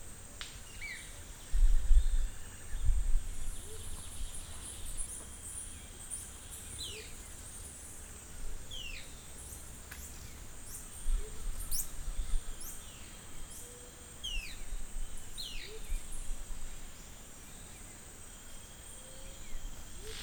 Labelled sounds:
Golden-collared Manakin (Manacus vitellinus)
- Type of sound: song